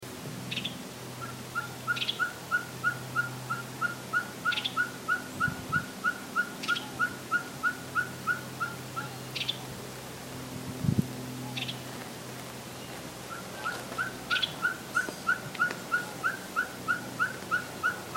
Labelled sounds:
Ferruginous Pygmy Owl (Glaucidium brasilianum)
- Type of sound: call
- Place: Mazatepec, Morelos, Mexico
- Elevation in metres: 950
- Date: 2018-03-04 14:30